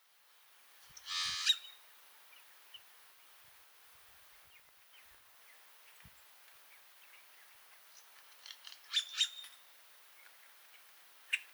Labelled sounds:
Great-tailed Grackle (Quiscalus mexicanus)
- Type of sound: call
- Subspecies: mexicanus
- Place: Volcan de Agua (North flank), Antigua, Guatemala
- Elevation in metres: 1800
- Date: 2017-11-04 08:00